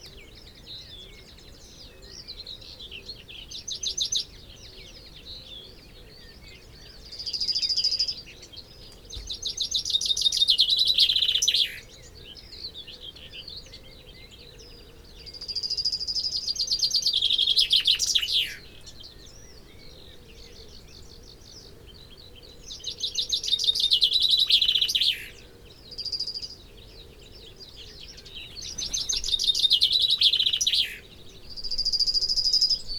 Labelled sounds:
Common Chaffinch (Fringilla coelebs)
- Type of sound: song